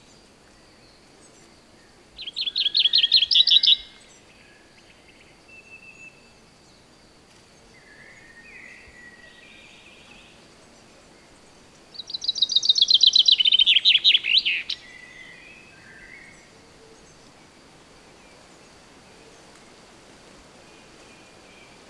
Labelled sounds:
Common Chaffinch (Fringilla coelebs)
- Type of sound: song